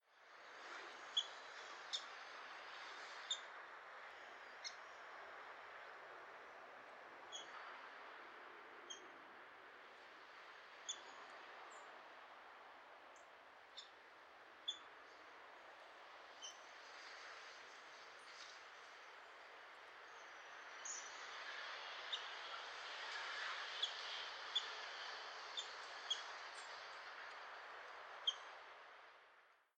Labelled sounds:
Water Rail (Rallus aquaticus)
- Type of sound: call
- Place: La Pava, Gavá, Barcelona, Catalunya, Spain
- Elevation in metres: 0
- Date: 2019-12-19 12:00